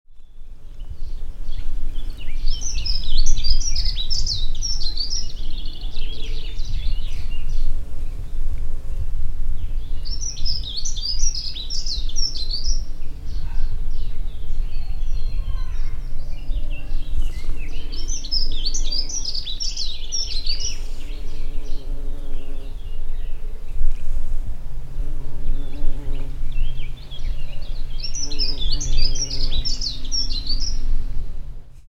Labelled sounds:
Dunnock (Prunella modularis)
- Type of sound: song
- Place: Le Hucel, Thollon-les-Mémises, Haute-Savoie, France
- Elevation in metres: 900
- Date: 2013-04-23